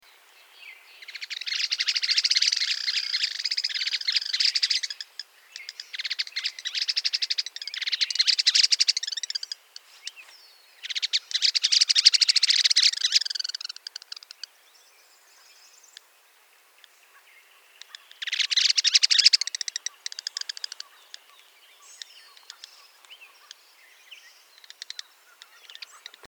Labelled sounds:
Necklaced Spinetail (Synallaxis stictothorax)
- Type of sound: song
- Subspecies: maculata
- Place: Quebrada Frejolillo, Lambayeque, Peru
- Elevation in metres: 20
- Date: 2010-01-10 08:00